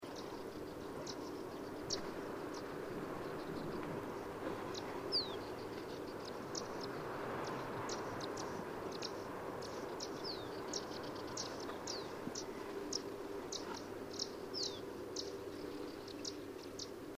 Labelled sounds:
Eurasian Crag Martin (Ptyonoprogne rupestris)
- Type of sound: alarm call, flight call
- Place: Bellaguarda, Les Garrigues, Catalunya, Spain
- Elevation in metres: 650
- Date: 2020-08-21 12:00
- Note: The most common call (pret-prett) and a descending whistle. Small flock of 6/8 birds calling in flight probably near a breeding site. Very windy